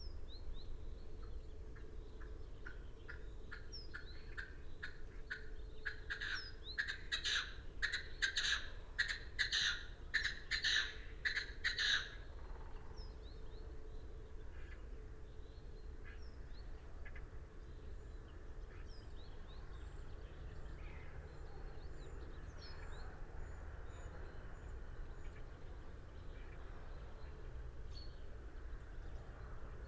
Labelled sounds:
Red-legged Partridge (Alectoris rufa)
- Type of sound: call
- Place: Ryedale District (near West Lutton), North Yorkshire, England, United Kingdom
- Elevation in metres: 100
- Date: 2016-03-07 07:00